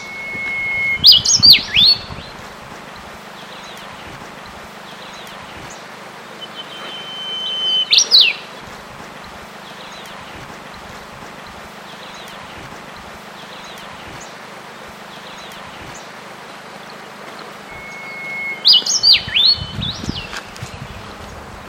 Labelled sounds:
Brown-flanked Bush Warbler (Horornis fortipes)
- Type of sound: song
- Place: Shimla, Himachal Pradesh, India
- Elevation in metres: 2600
- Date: 2014-06-21 10:00